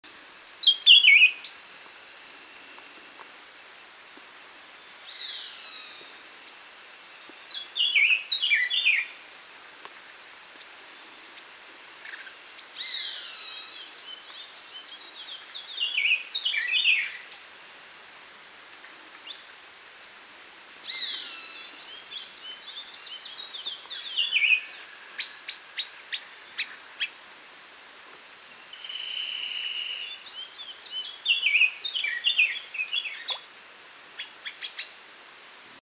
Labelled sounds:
Buff-throated Saltator (Saltator maximus)
- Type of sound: song
- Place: Humaitá, AM. Sítio Boa Fé, Brazil
- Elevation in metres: 60
- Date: 2003-03-31 10:18
- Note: open marshy area with scattered trees in terra firme forest